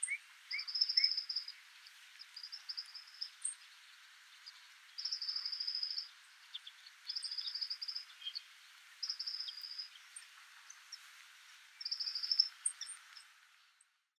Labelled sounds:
Plain Prinia (Prinia inornata)
- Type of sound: song